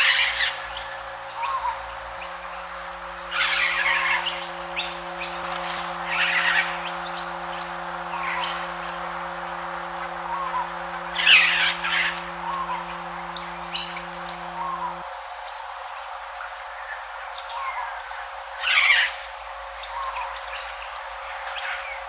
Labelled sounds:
Black-faced Cuckooshrike (Coracina novaehollandiae)
- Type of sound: song